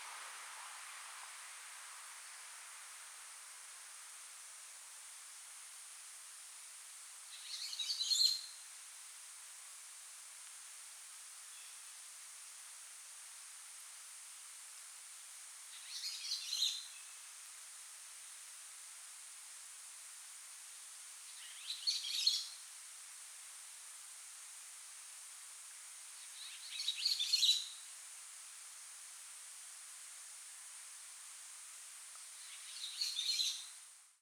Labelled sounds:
Andaman Cuckooshrike (Coracina dobsoni)
- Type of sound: call